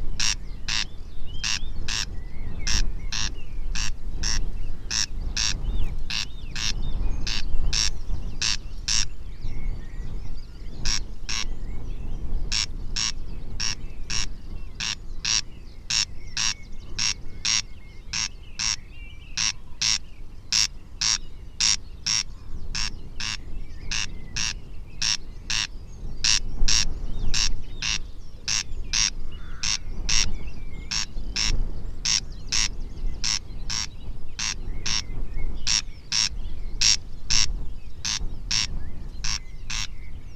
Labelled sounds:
Corn Crake (Crex crex)
- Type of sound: song